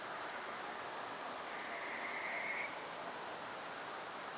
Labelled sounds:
Western Barn Owl (Tyto alba)
- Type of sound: flight call
- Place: Arles, Bouches-du-Rhône, Provence-Alpes-Côte d'Azur, France
- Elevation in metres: 10
- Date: 2020-09-08 23:45